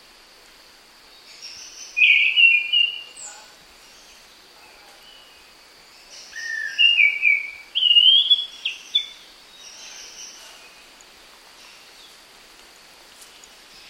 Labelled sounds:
Orange-sided Thrush (Geokichla peronii)
- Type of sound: song
- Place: Damar Island, Southwest Maluku, Indonesia
- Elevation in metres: 320
- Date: 2014-10-16 13:00